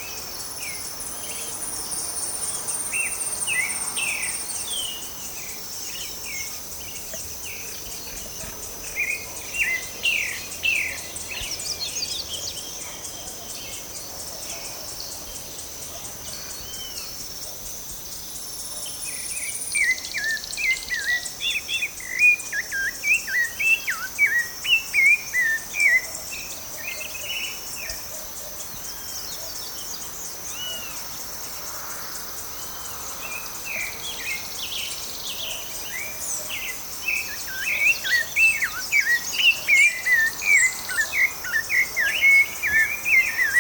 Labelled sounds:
Rufous-bellied Thrush (Turdus rufiventris)
- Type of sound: song